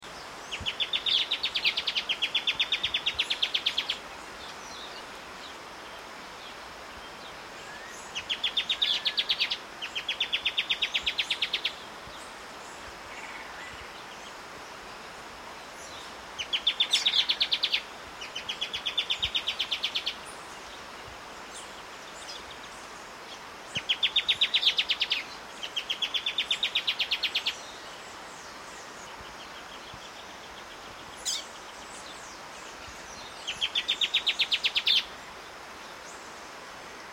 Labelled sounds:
Pacific Antwren (Myrmotherula pacifica)
- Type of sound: song
- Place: Cana, Darien Province, Panama
- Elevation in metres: 500
- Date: 2009-06-28 7:00
- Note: more than one bird